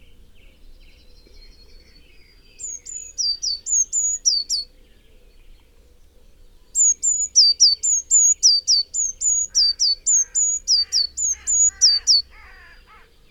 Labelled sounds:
Eurasian Blue Tit (Cyanistes caeruleus)
- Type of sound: call, song
- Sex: male
- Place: Ryedale District (near Helperthorpe), North Yorkshire, England, United Kingdom
- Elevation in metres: 80
- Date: 2014-04-26 05:54
- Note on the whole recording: Blue tit call ... not filtered ... parabolic ... bird 10m from nest